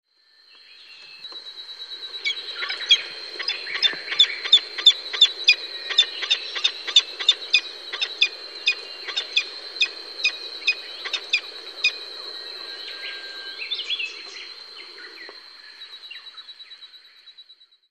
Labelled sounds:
Peregrine Falcon (Falco peregrinus)
- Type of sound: call
- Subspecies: nesiotes
- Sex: female
- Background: Kikau (Foulehaio procerior)
- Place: Abaca, Waterfall Track, Koroyanitu Heritage Park Viti Levu, Fiji
- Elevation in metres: 800
- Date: 2012-06-05 07:26
- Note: Natural vocalisation. Distant adult bird calling from a rocky clifftop in wet mountain-forest.. Very possibly a female bird regarding it's chunky looks. Bird is probably calling out to partner but no other individual visible. Recording equipment: Telinga Pro 7 stereo dat mic, sound devices 702